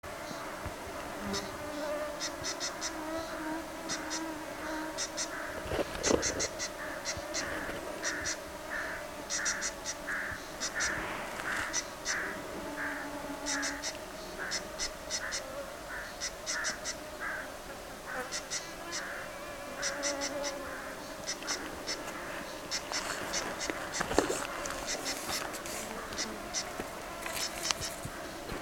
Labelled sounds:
Stejneger's Stonechat (Saxicola stejnegeri)
- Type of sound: alarm call, begging call
- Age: adult, juvenile
- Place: Khonuu, Momskiy Natsional'nyy Ulus, Respublika Sakha (Yakutiya), Russian Federation
- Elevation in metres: 190
- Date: 2018-07-11 09:30